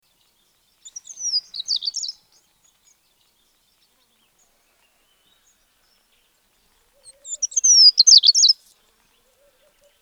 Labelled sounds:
Foxy Lark (Calendulauda alopex)
- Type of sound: song
- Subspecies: intercedens
- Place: Yabello - Mega Road, 26 km south of Yabello, Ethiopia
- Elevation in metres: 1500
- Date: 2015-01-07 06:45
- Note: natural vocalization; song from a bird sitting on top a small bush in an open grassy area surrounded by thornscrub